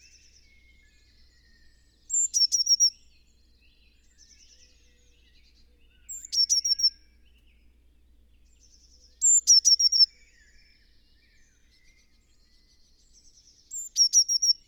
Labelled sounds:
Eurasian Blue Tit (Cyanistes caeruleus)
- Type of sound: song